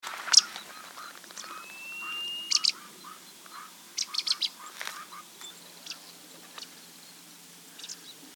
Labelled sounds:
African Pipit (Anthus cinnamomeus)
- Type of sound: flight call
- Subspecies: rufuloides
- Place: Benfontijn Gamereserve, Lejweleputswa, Free State, South Africa
- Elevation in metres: 1200
- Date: 2013-01-18